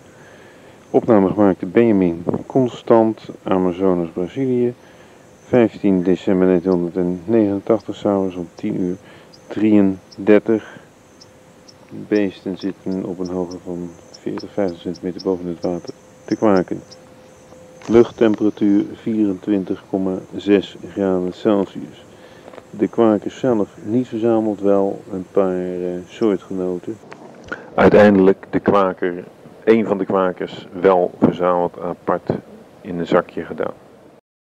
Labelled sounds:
Dendropsophus rossalleni